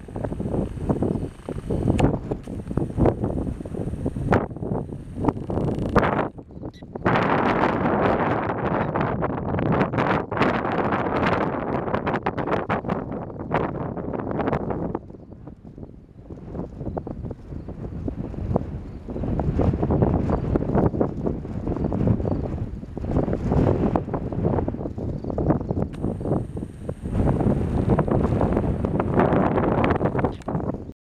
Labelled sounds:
Whiskered Tern (Chlidonias hybrida)
- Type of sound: flight call